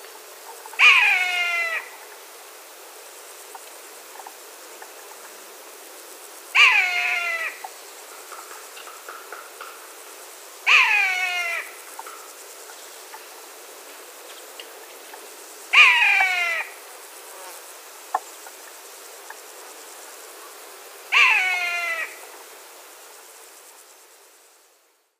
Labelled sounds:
Common Buzzard (Buteo buteo)